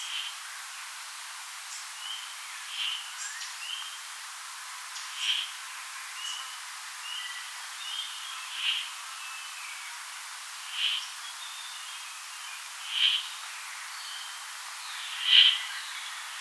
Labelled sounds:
Dark Batis (Batis crypta)
- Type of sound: song
- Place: Dibililo camp, Mafwemiro forest, Mpwapwa, Dodoma Region, Tanzania
- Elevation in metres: 1972
- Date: 2019-06-10 06:43